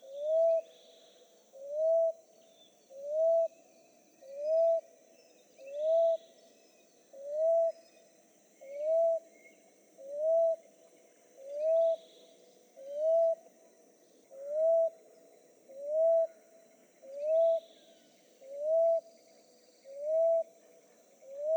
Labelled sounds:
Common Ground Dove (Columbina passerina)
- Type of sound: song